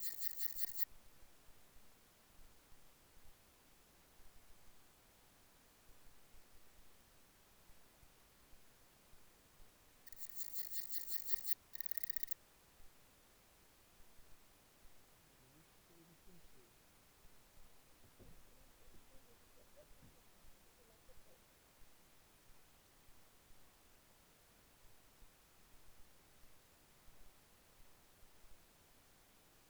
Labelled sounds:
Panaitoliko Greek Bush-cricket (Parnassiana panaetolikon)